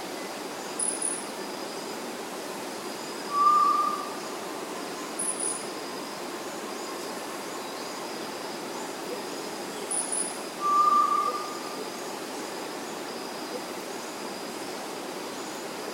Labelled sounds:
Grey Tinamou (Tinamus tao)
- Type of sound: song